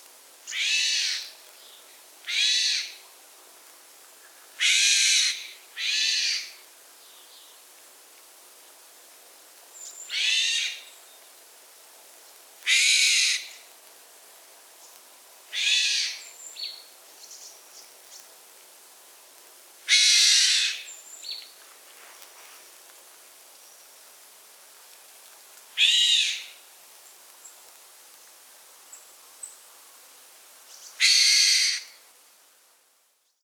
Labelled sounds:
Maroon Oriole (Oriolus traillii)
- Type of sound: call